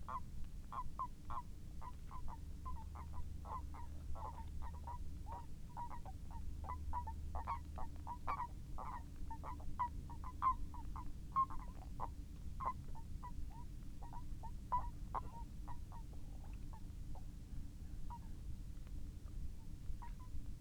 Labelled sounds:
Common Toad (Bufo bufo)
- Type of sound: advertisement call